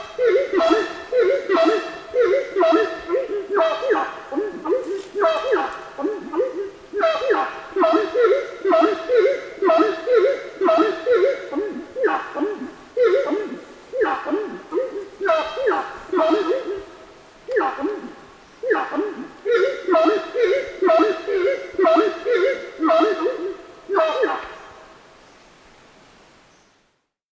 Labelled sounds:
Horned Screamer (Anhima cornuta)
- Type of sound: call